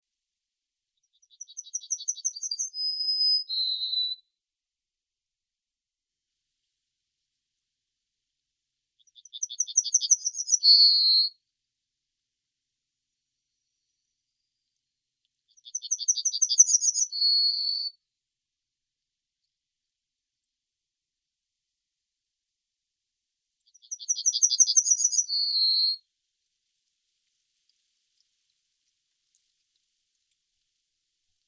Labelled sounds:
Yellowhammer (Emberiza citrinella)
- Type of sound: song
- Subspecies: citrinella
- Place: Gmina Medyka, przemyski, Województwo podkarpackie, Poland
- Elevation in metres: 280
- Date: 2017-07-21 16:00